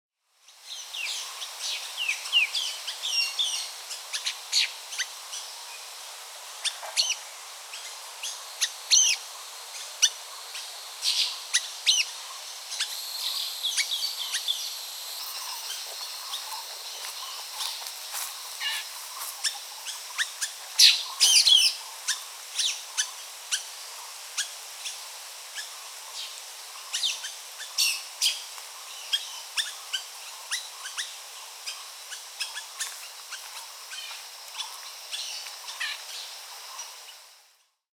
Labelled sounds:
Sultan Tit (Melanochlora sultanea)
- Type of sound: call
- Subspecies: flavocristata
- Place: Fraser's Hill, Pahang, Malaysia
- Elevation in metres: 1200
- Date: 2019-09-12 08:00